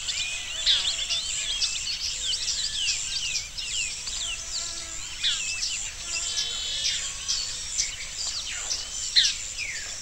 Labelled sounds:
Masked Yellowthroat (Geothlypis aequinoctialis)
- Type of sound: call
- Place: Tucupita area, Delta Amac, Venezuela
- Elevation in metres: 20
- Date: 2003-08-03 07:30
- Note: ID certainty 100%. (Archiv. tape 175 side A track 45 seq. B)